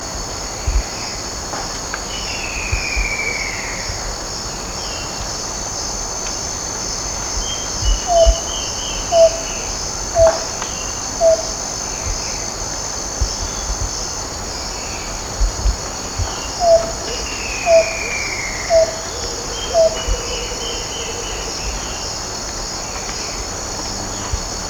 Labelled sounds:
Amazonian Antpitta (Hylopezus berlepschi)
- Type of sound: call
- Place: Madidi National Park, Bolivia
- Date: 2001-11-30
- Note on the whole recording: dawn. long series of call-notes. Habitat: Evergreen lowland forest, Terra firme forest. Ref: CR02B586